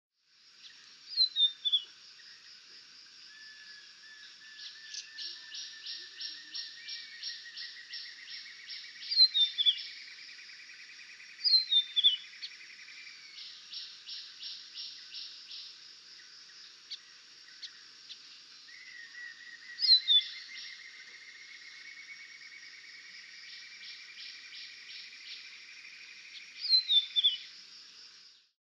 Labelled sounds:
Streaked Bulbul (Ixos malaccensis)
- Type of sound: song
- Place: Taman Negara, Pahang, Malaysia
- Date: 2014-05-30 15:00